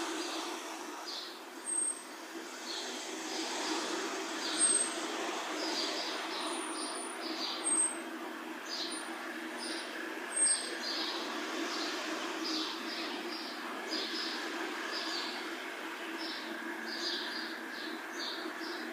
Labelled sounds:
Common Blackbird (Turdus merula)
- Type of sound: call